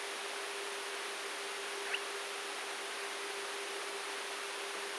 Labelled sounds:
Spotted Crake (Porzana porzana)
- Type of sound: flight call, nocturnal flight call
- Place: Houten, Houten, Utrecht, Netherlands
- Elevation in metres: 0
- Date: 2021-07-13 02:22